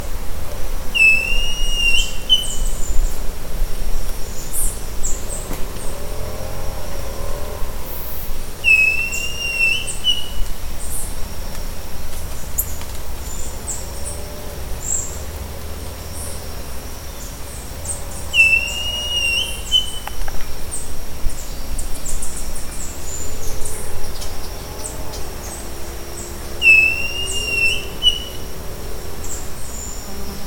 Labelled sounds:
Northern Schiffornis (Schiffornis veraepacis)
- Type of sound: song
- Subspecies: veraepacis
- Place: El Copal Reserve, Costa Rica
- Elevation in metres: 1000
- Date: 2020-03-11 11:30